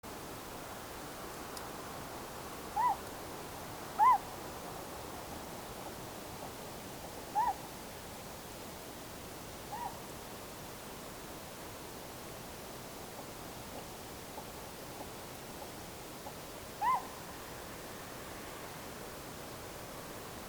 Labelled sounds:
Boreal Owl (Aegolius funereus)
- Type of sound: flight call
- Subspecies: magnus
- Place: Momskiy Natsional'nyy Ulus, Sakha Republic, Russian Federation
- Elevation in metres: 500
- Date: 2021-06-13 23:00